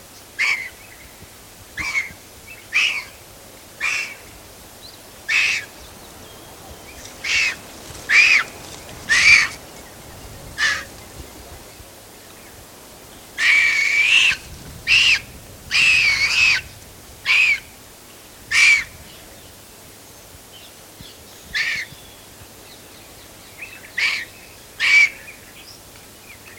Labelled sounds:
White-rumped Vulture (Gyps bengalensis)
- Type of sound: begging call
- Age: nestling
- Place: Keoladeo National Park, Bharatpur, Rajasthan, India
- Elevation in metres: 170
- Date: 1986-02-15 12:50
- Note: One large juvenile sitting in huge nest in acacia/scrub forest near Python Point